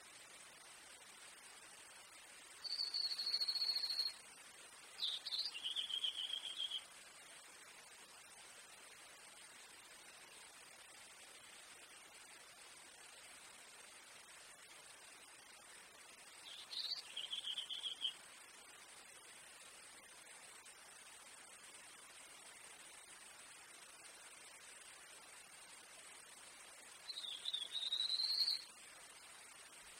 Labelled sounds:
Grey-throated Babbler (Stachyris nigriceps)
- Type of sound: call